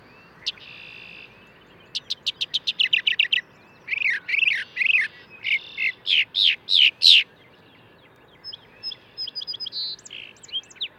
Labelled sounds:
Northern Mockingbird (Mimus polyglottos)
- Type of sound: call, song
- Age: adult
- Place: HBHS Hollis, Hillsborough County, New Hampshire, United States
- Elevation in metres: 130
- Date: 2021-03-21 08:30